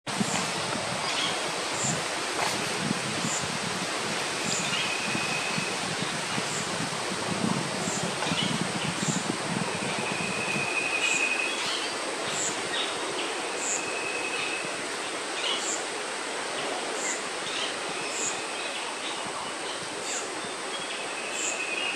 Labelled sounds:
Shining Flycatcher (Myiagra alecto)
- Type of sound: song
- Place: Eubenangee, Cairns Regional, Queensland, Australia
- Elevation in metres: 10
- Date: 2024-01-28 10:12